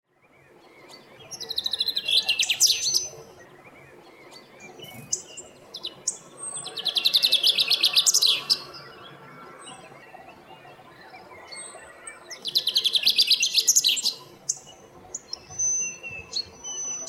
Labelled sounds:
Common Chaffinch (Fringilla coelebs)
- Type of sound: song
- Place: Bijambare, Sarajevo, Bosnia Herzegovina
- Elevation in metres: 950
- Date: 2018-05-19 17:30
- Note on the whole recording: Zeba